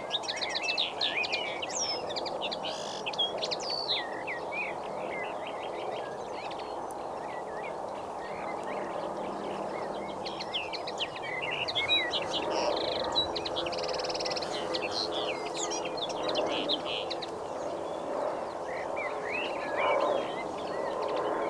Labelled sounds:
Common Linnet (Linaria cannabina)
- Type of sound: song